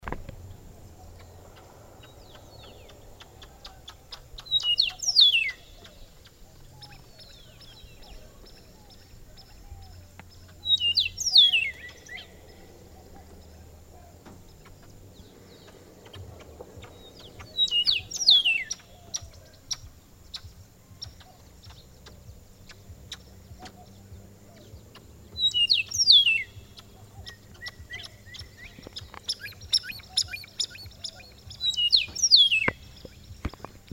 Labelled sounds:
Eastern Meadowlark (Sturnella magna)
- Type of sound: song
- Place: El Rosario, Olancho, Honduras
- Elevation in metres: 650
- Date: 2015-12-18 08:30